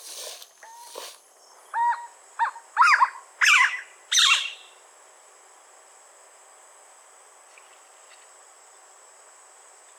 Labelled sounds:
Asian Barred Owlet (Glaucidium cuculoides)
- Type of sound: call
- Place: Mai Po NR, New Territories, Hong Kong, China
- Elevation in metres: 10
- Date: 2021-09-21 18:30
- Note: Perched in tree in wetland reserve. 8dB NR 24dB HP 600Hz. Not same individual as XC823247